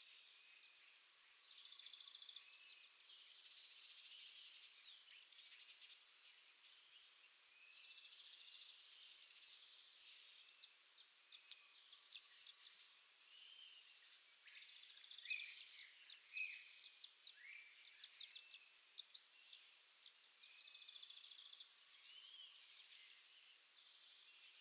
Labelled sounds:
Brown Creeper (Certhia americana)